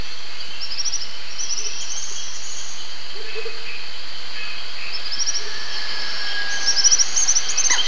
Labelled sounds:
Tropical Kingbird (Tyrannus melancholicus)
- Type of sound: dawn song, song
- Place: Parque Regional Barbas-Bremen, Filandia, Quindio. Sector Barbas, Colombia
- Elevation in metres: 1900
- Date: 2008-01-15 05:50
- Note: Ref: OHM021A 1319